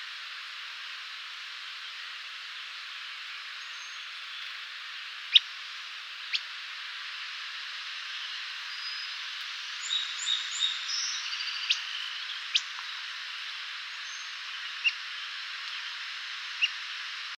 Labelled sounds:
Willow Flycatcher (Empidonax traillii)